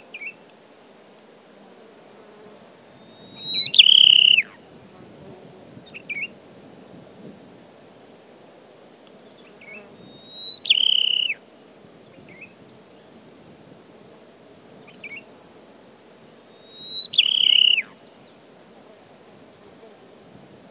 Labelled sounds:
African Rock Pipit (Anthus crenatus)
- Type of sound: song